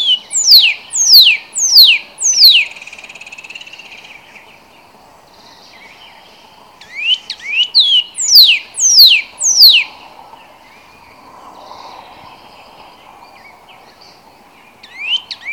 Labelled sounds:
Vermilion Cardinal (Cardinalis phoeniceus)
- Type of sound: song